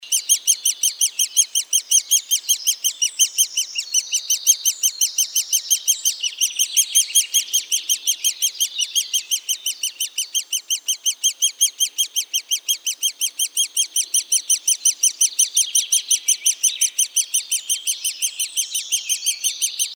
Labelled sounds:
Great Spotted Woodpecker (Dendrocopos major)
- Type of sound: begging call
- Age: juvenile
- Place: Berlin, Spandau Forest, Germany
- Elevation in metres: 30
- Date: 2019-05-21 08:25
- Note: Near "Teufelbruch". Feeding adult birds seen and photographed